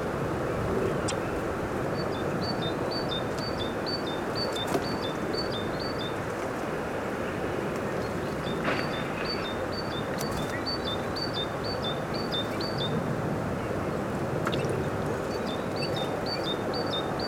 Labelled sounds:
Great Tit (Parus major)
- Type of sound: song